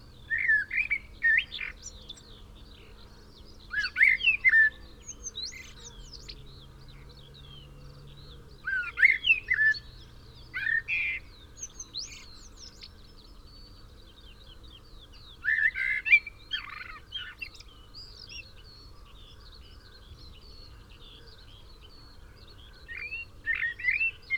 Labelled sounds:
Common Blackbird (Turdus merula)
- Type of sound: song